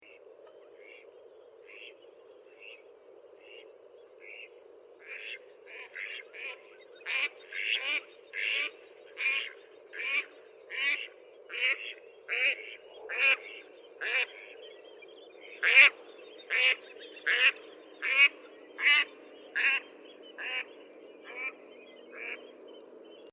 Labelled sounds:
Mallard (Anas platyrhynchos)
- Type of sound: flight call
- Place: Lauwersmeer, Friesland, Netherlands
- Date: 2007-05-18 09:25
- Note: Male and females. In flight